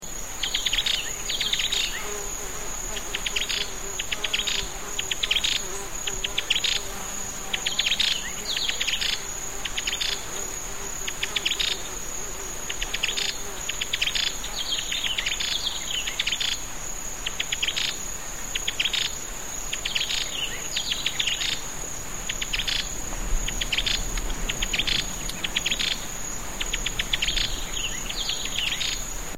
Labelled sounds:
Rufous-sided Pygmy Tyrant (Euscarthmus rufomarginatus)
- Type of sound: song
- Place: Pampa de San Lorenzo, Riberalta, Beni, Bolivia
- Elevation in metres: 140
- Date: 1994-04-06 17:30